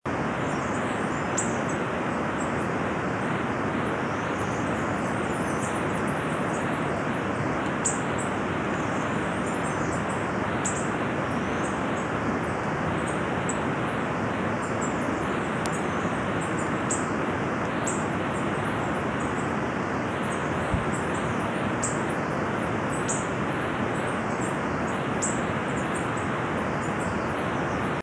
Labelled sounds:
Grey-hooded Bush Tanager (Cnemoscopus rubrirostris)
- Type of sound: call
- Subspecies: rubrirostris
- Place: Napo: 4.5 km below Oyacachi, Ecuador
- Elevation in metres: 3060
- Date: 1997-04-04 06:45